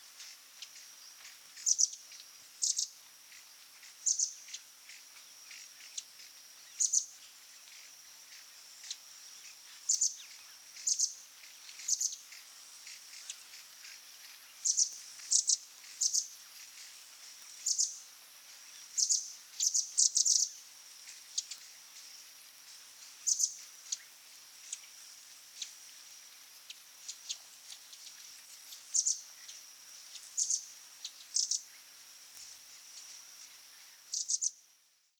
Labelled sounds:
Velvet-fronted Nuthatch (Sitta frontalis)
- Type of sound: call